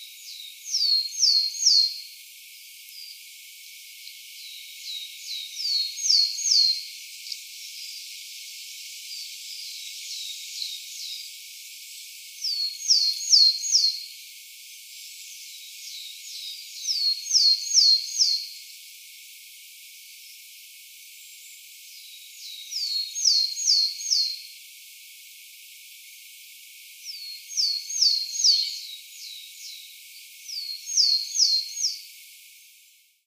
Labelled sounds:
Willow Tit (Poecile montanus)